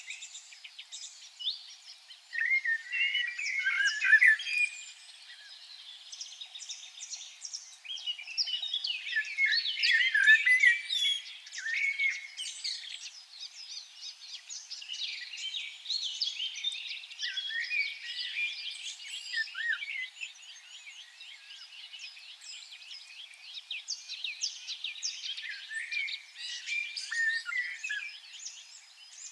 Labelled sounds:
Common Blackbird (Turdus merula)
- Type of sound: song